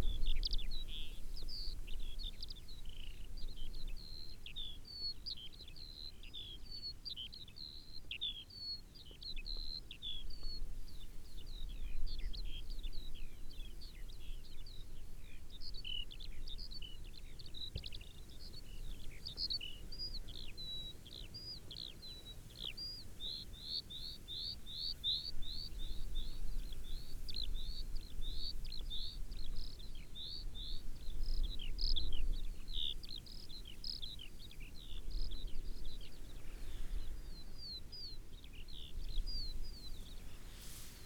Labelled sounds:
Eurasian Skylark (Alauda arvensis)
- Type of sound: song